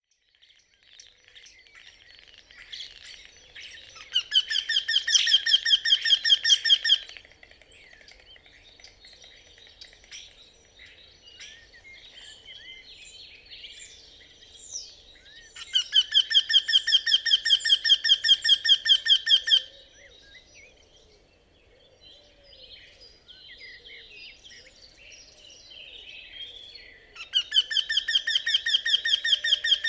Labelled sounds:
Eurasian Wryneck (Jynx torquilla)
- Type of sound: song
- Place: Oberrotweil, Kaiserstuhl, Freiburg, Baden-Württemberg, Germany
- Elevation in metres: 240
- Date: 2020-04-19 08:22